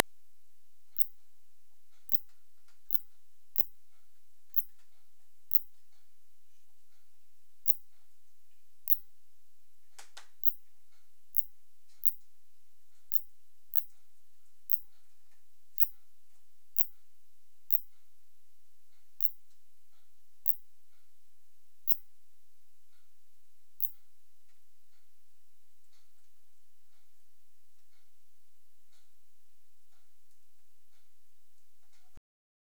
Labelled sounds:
Mediterranean Katydid (Phaneroptera nana)
- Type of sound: ? calling song
- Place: Baden-Württemberg, Heidelberg, 28 vii 2018, coll. Martina Heller, location:, Germany
- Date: 2018-08-01 00:01